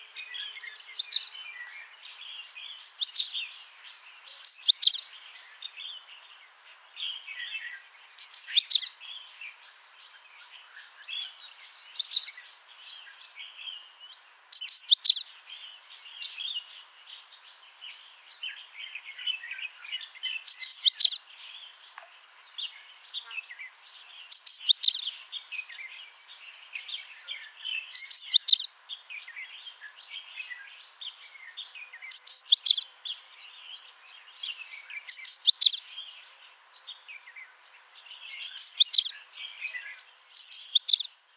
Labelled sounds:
Japanese Tit (Parus minor)
- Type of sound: call
- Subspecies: commixtus
- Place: Pak Sha O, Sai Kung District, New Territories, Hong Kong, China
- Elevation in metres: 70
- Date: 2021-11-07 07:30